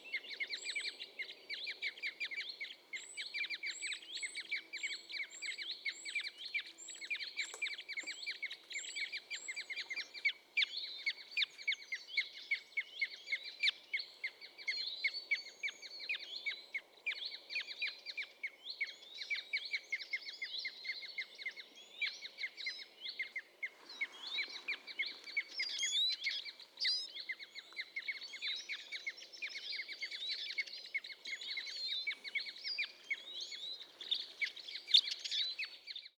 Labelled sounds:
Red Crossbill (Loxia curvirostra)